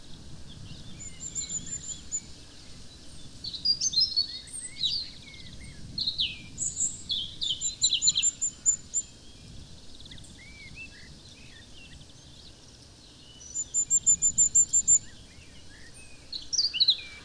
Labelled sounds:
Common Firecrest (Regulus ignicapilla)
- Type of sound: song
- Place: Séméac, Hautes-Pyrénées, Occitanie, France
- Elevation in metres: 340
- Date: 2019-04-15 08:00